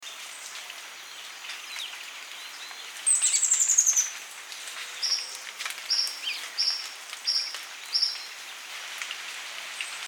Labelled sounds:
Rufous-tailed Hummingbird (Amazilia tzacatl)
- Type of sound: call, trill
- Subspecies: tzacatl
- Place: Las Heliconias Lodge, Alajuela, Costa Rica
- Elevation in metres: 550
- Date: 2016-11-24 06:52